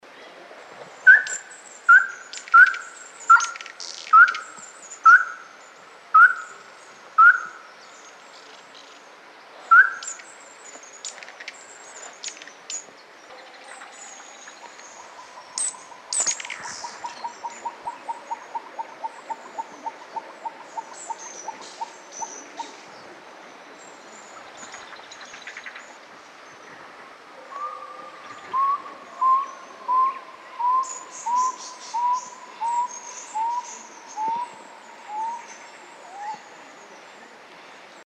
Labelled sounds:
Moustached Turca (Pteroptochos megapodius)
- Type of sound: call, song, subsong
- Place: Parque Nacional La Campana, sector Cajón Grande, Olmué, Quillota, Valparaíso., Chile
- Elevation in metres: 420
- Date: 2022-07-11 10:12
- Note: DCB 846-2d